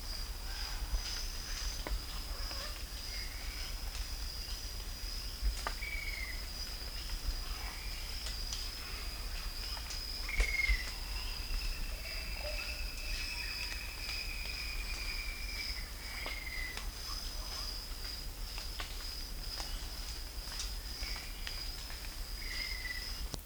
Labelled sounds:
Zimmer's Tody-Tyrant (Hemitriccus minimus)
- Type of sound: call